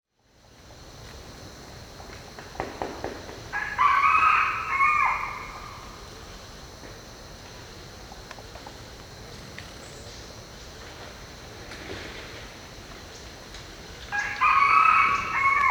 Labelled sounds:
Red Junglefowl (Gallus gallus)
- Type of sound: song
- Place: Bardia National Park, Bheri, Mid-Western Region, Nepal
- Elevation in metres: 180
- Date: 2023-02-25 16:00